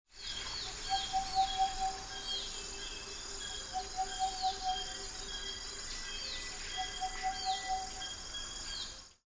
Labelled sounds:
Lowland Sooty Boubou (Laniarius leucorhynchus)
- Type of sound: song
- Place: Mabira forest, Uganda
- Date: 2022-06-13 08:30